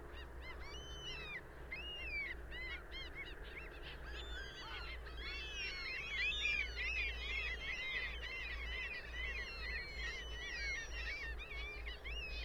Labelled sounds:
European Herring Gull (Larus argentatus)